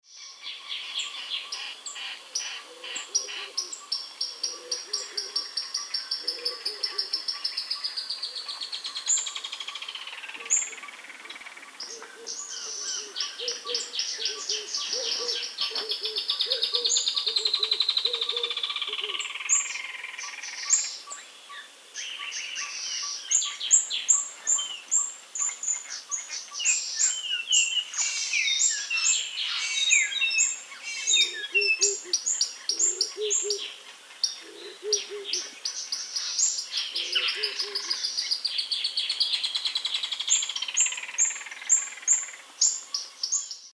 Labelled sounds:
Blue Malkoha (Ceuthmochares aereus)
- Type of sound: song
- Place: Kalwelwa area, Mwinilunga, North-Western province, Zambia
- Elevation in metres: 1400
- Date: 2020-07-02